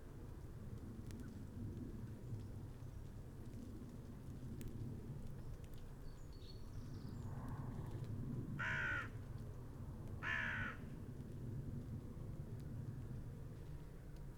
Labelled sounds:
Carrion Crow (Corvus corone)